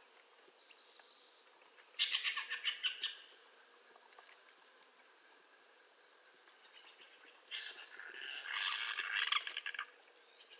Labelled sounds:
Steller's Jay (Cyanocitta stelleri)
- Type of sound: call